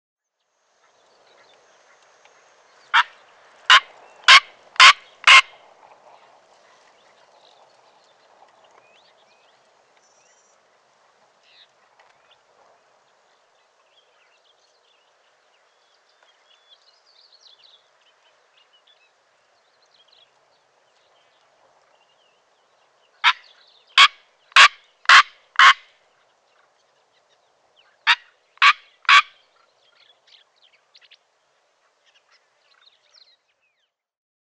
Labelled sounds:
Northern Black Korhaan (Afrotis afraoides)
- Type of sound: call
- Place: Etosha National Park, Namibia
- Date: 2016-11-14 8:30